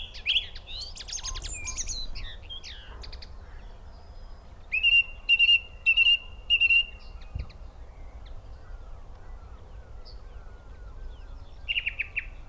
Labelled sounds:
Song Thrush (Turdus philomelos)
- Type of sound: song